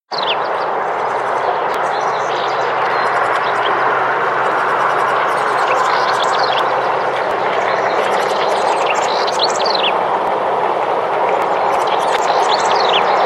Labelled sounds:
House Wren (Troglodytes aedon)
- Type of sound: song
- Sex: male
- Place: Bird and Butterfly Garden, Tijuana River Valley Regional Park, San Diego Co, California, United States
- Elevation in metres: 10
- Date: 2015-03-11 08:30